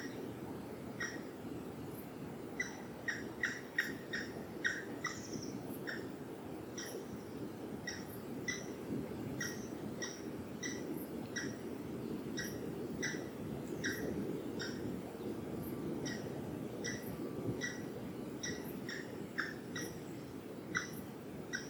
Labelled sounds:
Grey-headed Woodpecker (Picus canus)